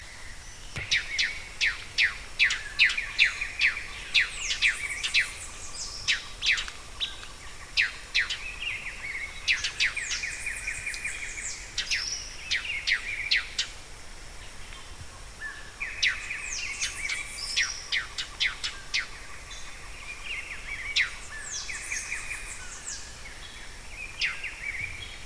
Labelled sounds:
Coraya Wren (Pheugopedius coraya)
- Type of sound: call
- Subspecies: herberti
- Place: Carajás, Salobo area, Pará, Brazil
- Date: 2005-01-15 07:30
- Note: ID certainty 100%. (Archiv. tape 354 side B track 9 seq. A)